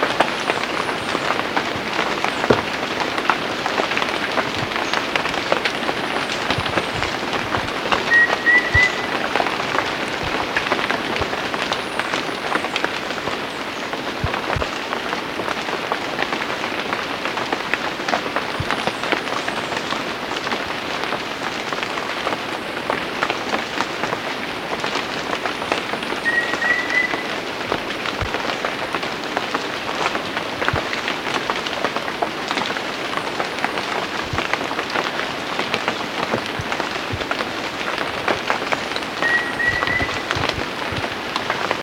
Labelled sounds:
Yellow-breasted Antpitta (Grallaria flavotincta)
- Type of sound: song